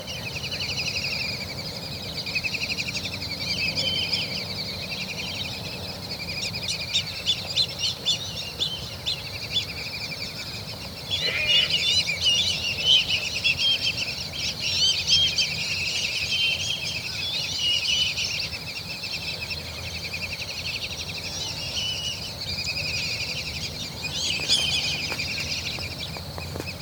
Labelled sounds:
Black-bellied Whistling Duck (Dendrocygna autumnalis)
- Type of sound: call
- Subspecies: fulgens
- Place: Circle B Bar Reserve, Lakeland, Polk County, Florida, United States
- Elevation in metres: 30
- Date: 2017-01-11 09:00